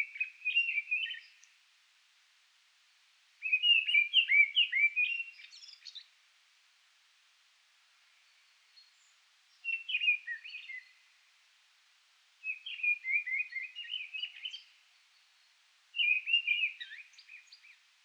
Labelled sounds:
Mistle Thrush (Turdus viscivorus)
- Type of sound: song